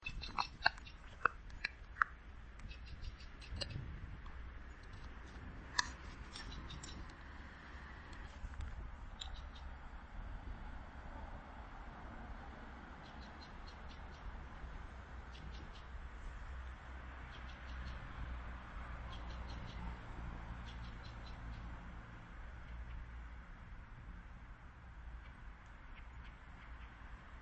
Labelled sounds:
Fieldfare (Turdus pilaris)
- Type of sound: call
- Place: Gmina Kęty (near Kęty), Powiat oświęcimski, Małopolskie, Poland
- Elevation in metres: 280
- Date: 2021-04-28 13:30